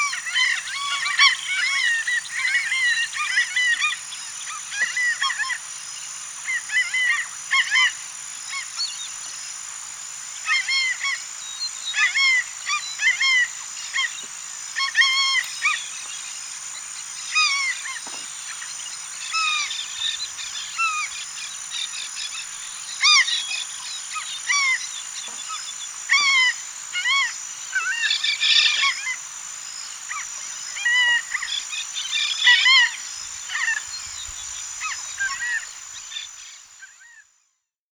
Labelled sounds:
Large-billed Tern (Phaetusa simplex)
- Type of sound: call